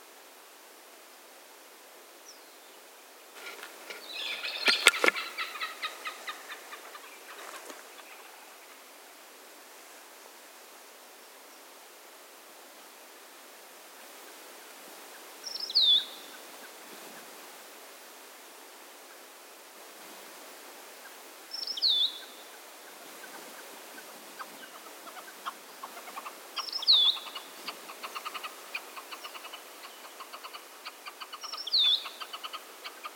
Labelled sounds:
Philby's Partridge (Alectoris philbyi)
- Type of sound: call